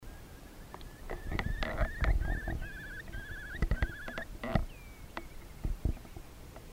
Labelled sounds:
Eurasian Curlew (Numenius arquata)
- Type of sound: call
- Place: Mitrena, Setúbal, Portugal
- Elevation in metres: 0
- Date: 2015-09-29 10:00